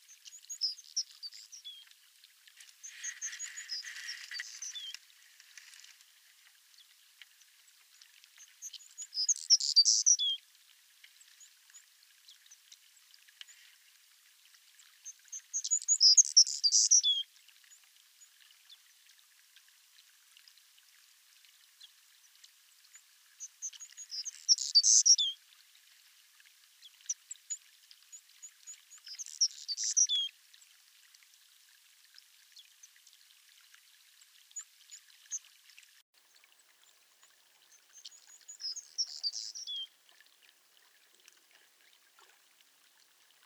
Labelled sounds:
Savannah Sparrow (Passerculus sandwichensis)
- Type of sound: song